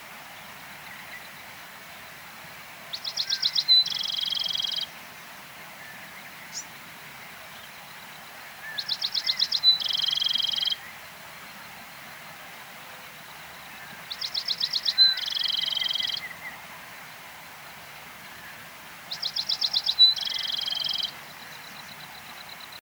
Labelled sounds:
Bewick's Wren (Thryomanes bewickii)
- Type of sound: song